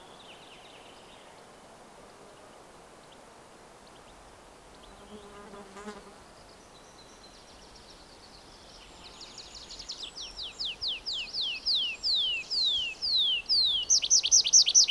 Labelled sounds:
Tree Pipit (Anthus trivialis)
- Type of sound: song